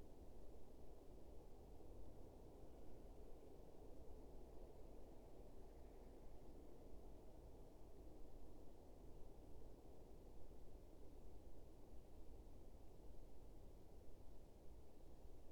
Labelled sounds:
Great Grey Owl (Strix nebulosa)
- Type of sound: song